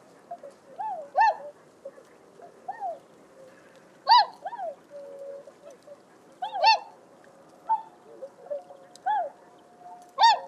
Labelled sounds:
Tundra Swan (Cygnus columbianus)
- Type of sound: alarm call